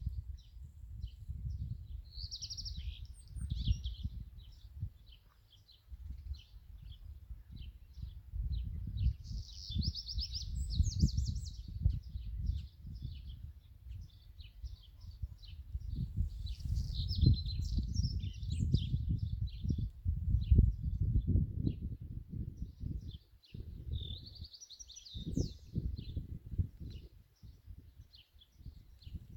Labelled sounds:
Common Redstart (Phoenicurus phoenicurus)
- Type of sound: aberrant, song
- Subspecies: phoenicurus
- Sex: male
- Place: Seltisberg, Liestal, Basel-Landschaft, Switzerland
- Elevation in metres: 500
- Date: 2020-05-01 10:00
- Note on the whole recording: recorder: Bahar Sezer same bird as XC552256 and XC552257, XC553451, XC553452, XC553454 mixed singer daytime not known